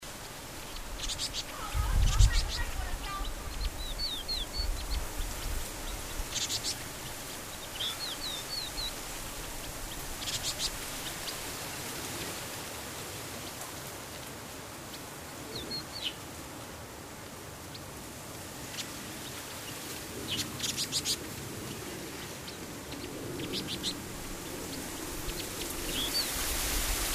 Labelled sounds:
Vinous-throated Parrotbill (Sinosuthora webbiana)
- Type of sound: call
- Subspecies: bulomacha
- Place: Shilin District (near Taipei), Taipei City, Taiwan
- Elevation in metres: 750
- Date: 2014-03-19 13:31
- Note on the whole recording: Foraging call of a small group of birds. Vocalizations after 1:11 were quite new to me